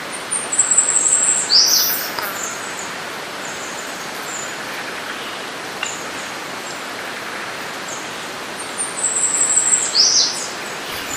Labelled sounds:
Bananaquit (Coereba flaveola)
- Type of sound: song
- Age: adult
- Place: ESEC de Murici, Murici-AL, Alagoas, Brazil
- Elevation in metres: 600
- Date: 2022-01-12 12:55